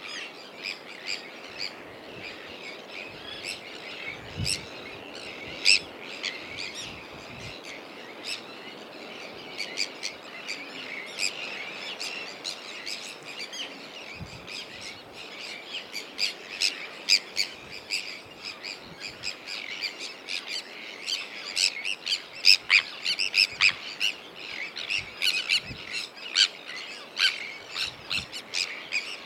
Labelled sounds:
Sandwich Tern (Thalasseus sandvicensis)
- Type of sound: call